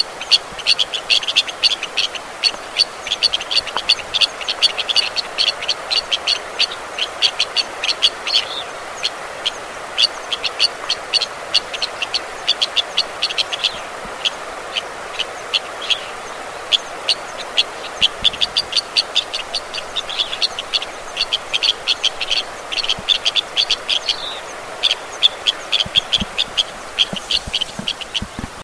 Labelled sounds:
Tibetan Partridge (Perdix hodgsoniae)